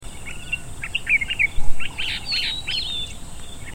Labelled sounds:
Dark-capped Bulbul (Pycnonotus tricolor)
- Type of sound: alarm call
- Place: Ezemvelo NR Gauteng, South Africa
- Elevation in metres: 800
- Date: 2008-12-06 09:00